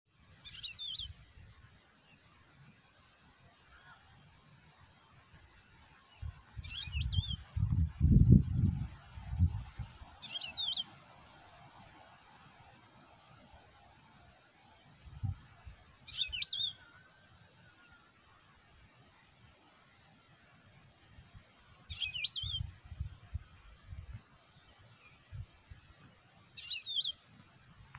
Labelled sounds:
Southern Grosbeak-Canary (Crithagra buchanani)
- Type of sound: call
- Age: adult
- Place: Mandegee farm, oloitoktok, Kenya
- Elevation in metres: 1500
- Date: 2020-09-12 9:28
- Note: bird seen between branches foraging